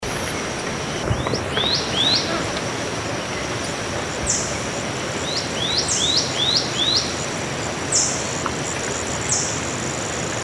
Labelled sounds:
Makira Flycatcher (Myiagra cervinicauda)
- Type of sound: song
- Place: mid Baranaigasi Ridge, Makira, Solomon Islands
- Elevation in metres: 550
- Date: 2006-12-05 08:20